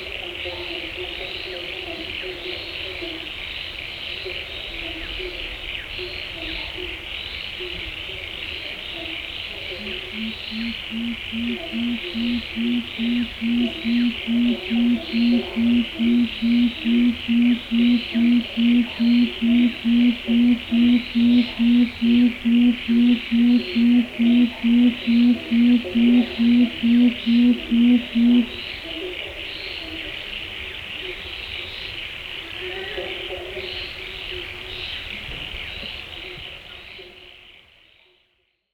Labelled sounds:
Tawny Frogmouth (Podargus strigoides)
- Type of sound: song